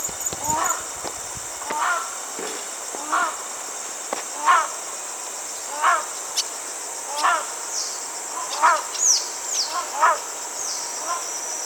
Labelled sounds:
Rhinoceros Hornbill (Buceros rhinoceros)
- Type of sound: flight call
- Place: Ulu Temburong, Temburong, Brunei
- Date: 2021-06-02 18:19